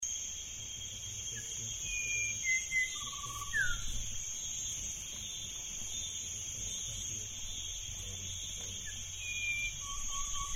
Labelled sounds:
Antioquia Wren (Thryophilus sernai)
- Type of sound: song
- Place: Corralito, San Jeronimo, Cauca Valley, Antioquia, Colombia
- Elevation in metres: 500
- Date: 2012-06-23 09:00